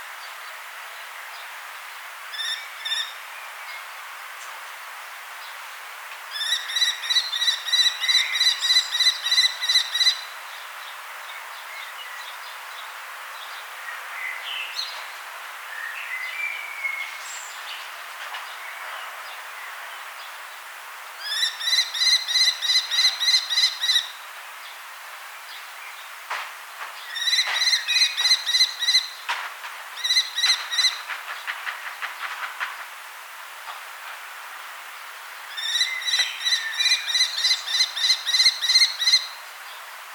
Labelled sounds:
Common Kestrel (Falco tinnunculus)
- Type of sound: begging call